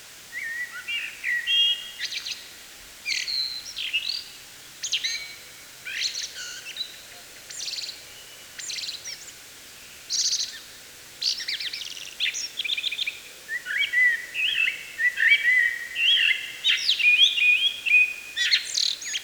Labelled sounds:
Song Thrush (Turdus philomelos)
- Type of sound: song